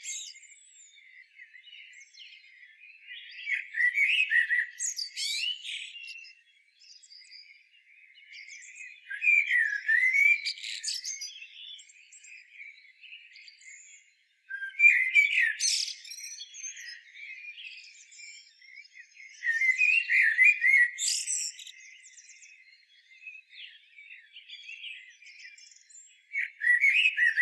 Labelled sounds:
Common Blackbird (Turdus merula)
- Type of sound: song